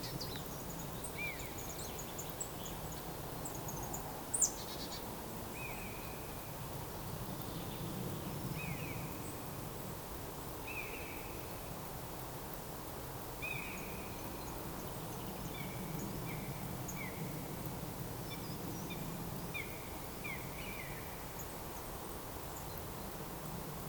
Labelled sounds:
Common Buzzard (Buteo buteo)
- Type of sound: call, flight call
- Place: Saint-Léger-en-Yvelines, Yvelines, Île-de-France, France
- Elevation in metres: 130
- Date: 2021-02-21 08:00